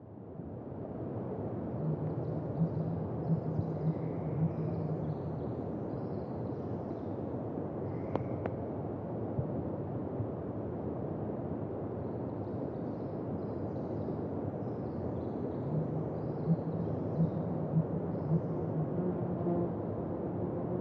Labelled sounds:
Sooty Grouse (Dendragapus fuliginosus)
- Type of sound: song
- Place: Silver Falls SP SW, Marion County, Oregon, United States
- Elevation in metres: 550
- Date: 2018-04-14 15:08
- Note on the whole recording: Recording amplified. Low pass filter 6db